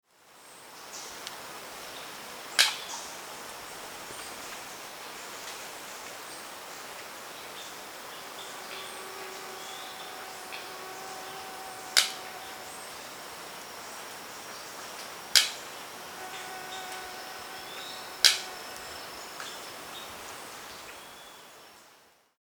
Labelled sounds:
Scarlet-horned Manakin (Ceratopipra cornuta)
- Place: La Escalera, Sierra de Lema, Bolívar, Venezuela
- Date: 2010-12-01
- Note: at lek ; after playback